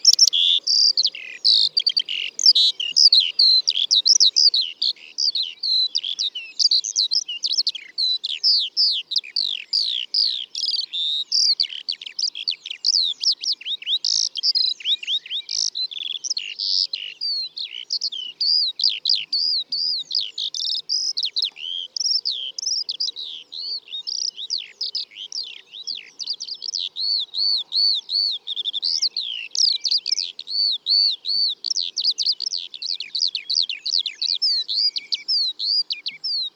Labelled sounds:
Eurasian Skylark (Alauda arvensis)
- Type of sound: song